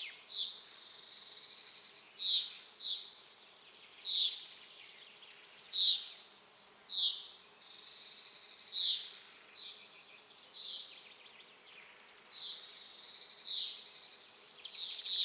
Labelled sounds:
Common Chaffinch (Fringilla coelebs)
- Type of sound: call